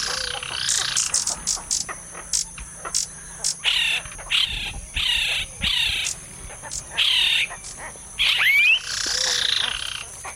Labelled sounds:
Black-capped Donacobius (Donacobius atricapilla)
- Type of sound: song